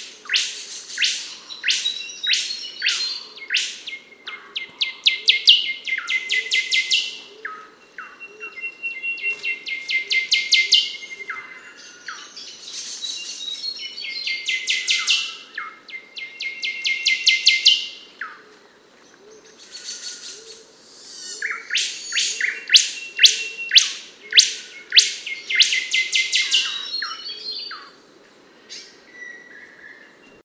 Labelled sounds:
Regent Whistler (Pachycephala schlegelii)
- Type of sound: song